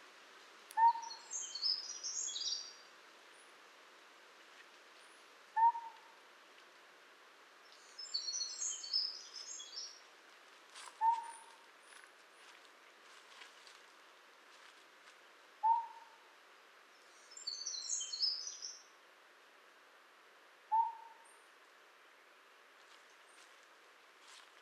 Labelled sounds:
Rufous-browed Wren (Troglodytes rufociliatus)
- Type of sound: song